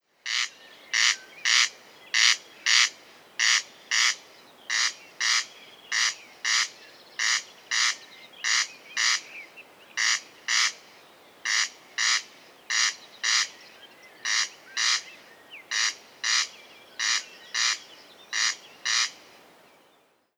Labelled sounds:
Corn Crake (Crex crex)
- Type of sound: song
- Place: Palupõhja, Elva Parish, Tartu maakond, Estonia
- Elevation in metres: 40
- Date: 2021-06-13 07:30